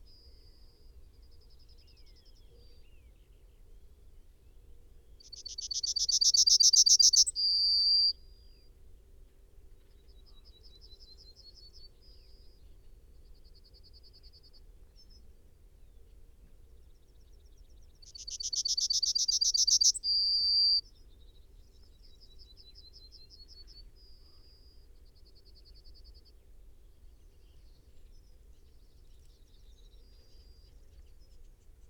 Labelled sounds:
Yellowhammer (Emberiza citrinella)
- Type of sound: song